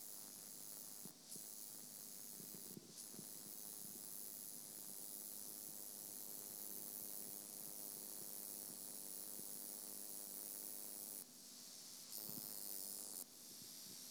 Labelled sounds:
Roesel’s Bush-cricket (Roeseliana roeselii)
- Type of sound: calling song